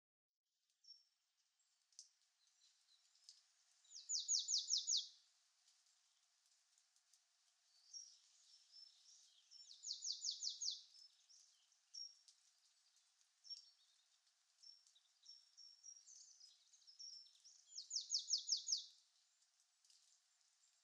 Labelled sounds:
Marsh Tit (Poecile palustris)
- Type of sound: song
- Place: Hayedo de Montegrande (near Páramo), Asturias, Principado de Asturias, Spain
- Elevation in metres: 1200
- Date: 2021-04-12 19:00